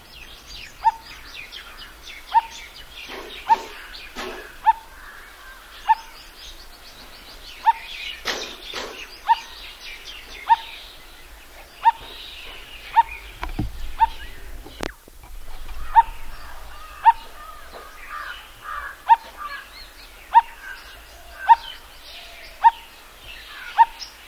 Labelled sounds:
Coppersmith Barbet (Psilopogon haemacephalus)
- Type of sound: call